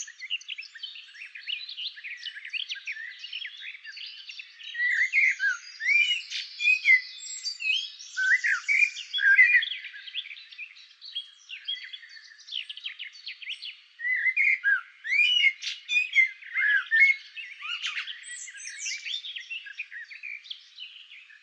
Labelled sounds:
Common Blackbird (Turdus merula)
- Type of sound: song